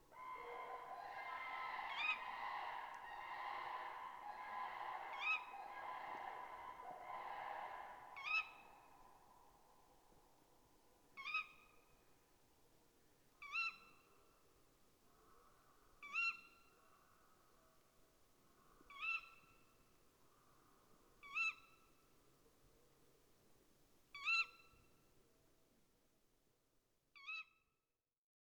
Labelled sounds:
Tawny Owl (Strix aluco)
- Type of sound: call